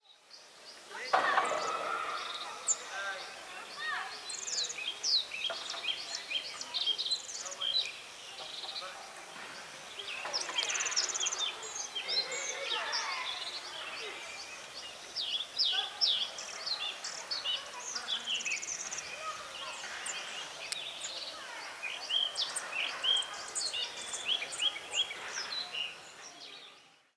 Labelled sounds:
Cirl Bunting (Emberiza cirlus)
- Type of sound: alarm call, call
- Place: Ain Soltane, Ghardimaou, Gouvernorat de Jendouba, Tunisia
- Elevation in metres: 750
- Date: 2015-05-14 19:30